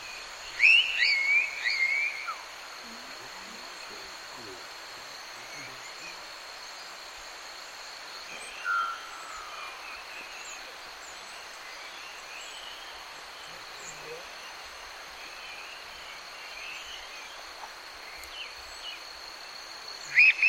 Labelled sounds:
Piping Crow (Corvus typicus)